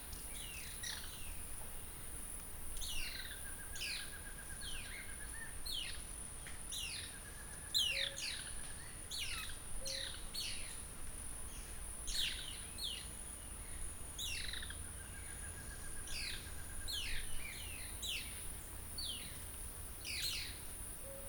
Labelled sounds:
Golden-collared Manakin (Manacus vitellinus)
- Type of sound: song